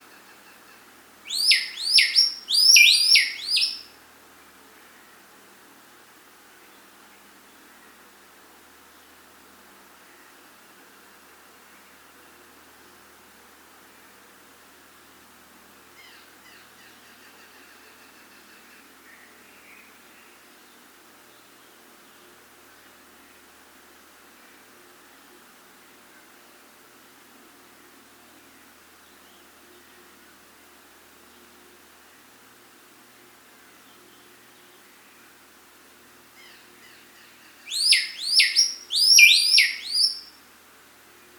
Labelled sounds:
Cinnamon-vented Piha (Lipaugus lanioides)
- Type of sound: song
- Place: Parque Nacional da Serra do Itajaí, Botuverá, Santa Catarina, Brazil
- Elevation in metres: 340
- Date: 2013-09-19 10:27